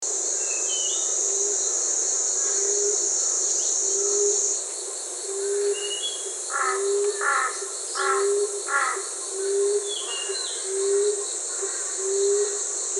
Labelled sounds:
Common Emerald Dove (Chalcophaps indica)
- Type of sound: song
- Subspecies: indica
- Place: Ishigaki, Okinawa Prefecture, Japan
- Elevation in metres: 90
- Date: 2013-06-12 08:26